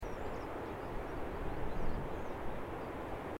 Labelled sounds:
Western Yellow Wagtail (Motacilla flava)
- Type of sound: flight call
- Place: Den Haag, Den Haag, Zuid-Holland, Netherlands
- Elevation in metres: 30
- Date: 2017-04-14 09:30
- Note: Terrible quality recording (I have since said goodbye to my Zoom H4 for this reason). The call I am interested in is the raspy call. You may need to put your audio pretty loud to even hear it. In the field it reminded of a raspy Yellow Wagtail, but I haven't found similar calls/sonograms here on XC